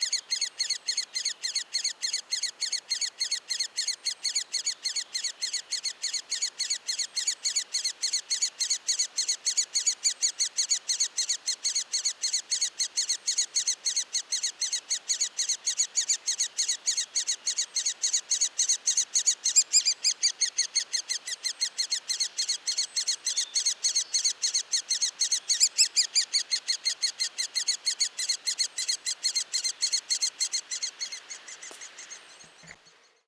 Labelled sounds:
Great Spotted Woodpecker (Dendrocopos major)